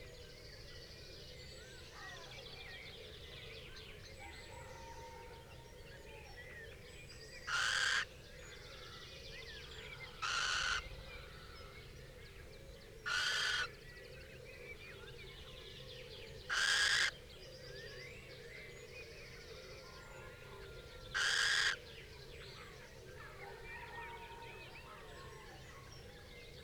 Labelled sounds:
Little Owl (Athene noctua)
- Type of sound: call